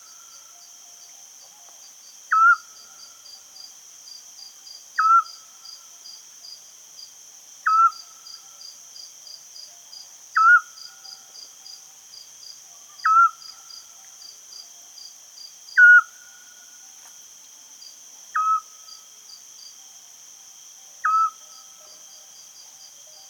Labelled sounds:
Eurasian Scops Owl (Otus scops)
- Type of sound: song